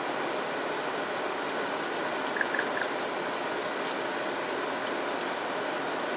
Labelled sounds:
Common Moorhen (Gallinula chloropus)
- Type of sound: nocturnal flight call
- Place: Uppsala, Uppsala, Uppsala län, Sweden
- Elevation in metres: 30
- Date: 2022-04-13 00:24
- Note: Nocmig, suburban Uppsala. Sweden